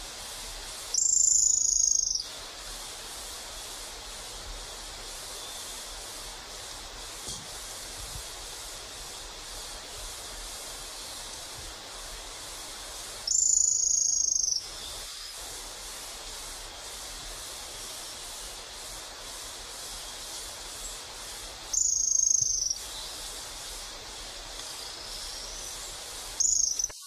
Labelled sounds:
Spotted Barbtail (Premnoplex brunnescens)
- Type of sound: call, song
- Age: adult
- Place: Parque Nacional y Area natural de manejo Cotapata. Near Huarinilla, Nor Yungas, Departamento de La Paz, Bolivia
- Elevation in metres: 1500
- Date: 2004-10-28 07:00
- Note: Songs or calls of one perched barbtail. Yungas forest with many tree ferns. Identified with Herzog et al. (2016) Guide to Bolivia. Mis notas de campo. Me alojé durante 3 días (28-30 Octubre 2004) en la Estación Biológica y volví a La Paz a ver especímenes de aves en la CBF. No se si la Estación Biológica existe actualmente. Hoy día es parte del Parque Nacional Cotapata